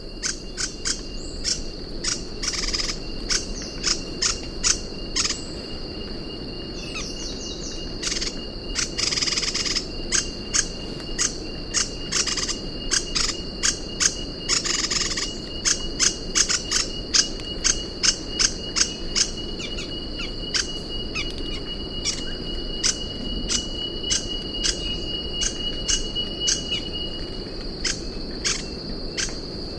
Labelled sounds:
Mountain Tailorbird (Phyllergates cucullatus)
- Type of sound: call
- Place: Air Buaya, Kabupaten Buru, Maluku, Indonesia
- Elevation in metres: 1200
- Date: 2017-08-20 07:30